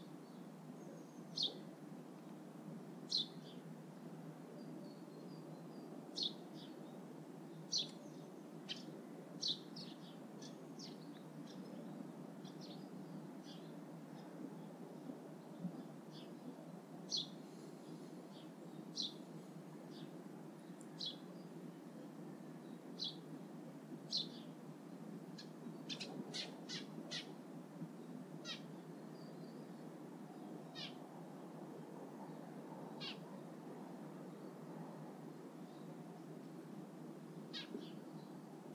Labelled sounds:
Eurasian Tree Sparrow (Passer montanus)
- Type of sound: call